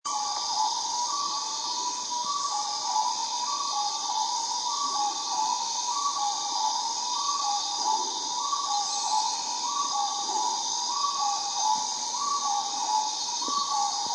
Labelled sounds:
Starred Wood Quail (Odontophorus stellatus)
- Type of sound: song
- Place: Reserva Extrativista Alto Juruá. Pedra Pintada, Brazil
- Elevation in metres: 230
- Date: 1999-09-18 4:10